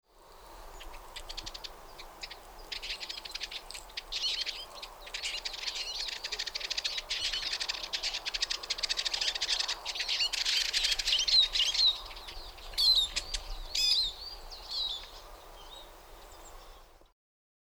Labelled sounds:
Eurasian Siskin (Spinus spinus)
- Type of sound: flight call
- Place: Gmina Lipowiec Kościelny (near Lipowiec Kościelny), mławski, mazowieckie, Poland
- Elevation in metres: 150
- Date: 2017-02-15 09:00